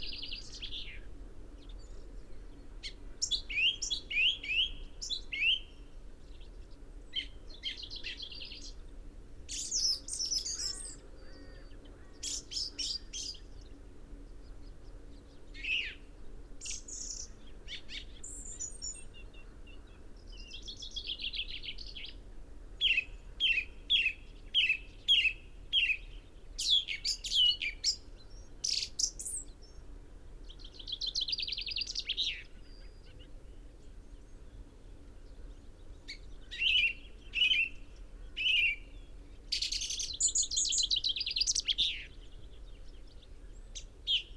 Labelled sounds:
Song Thrush (Turdus philomelos)
- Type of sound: song